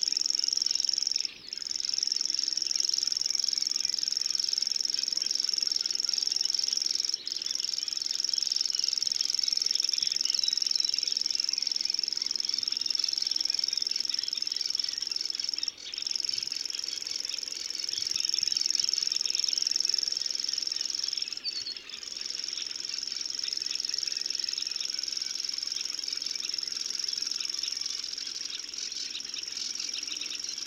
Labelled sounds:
Common Grasshopper Warbler (Locustella naevia)
- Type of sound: song